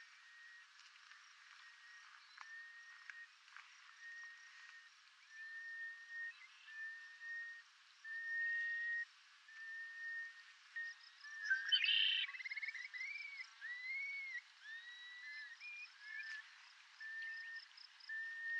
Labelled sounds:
Long-billed Curlew (Numenius americanus)